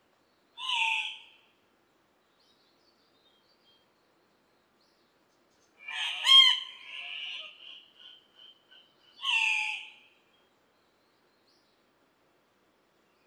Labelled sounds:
Andean Cock-of-the-rock (Rupicola peruvianus)